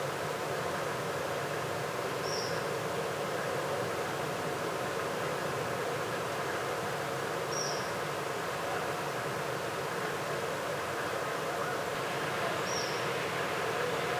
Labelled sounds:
Eurasian Coot (Fulica atra)
- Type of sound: nocturnal flight call
- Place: Montpellier, Hérault, Occitanie, France
- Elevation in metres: 40
- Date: 2022-10-13 04:03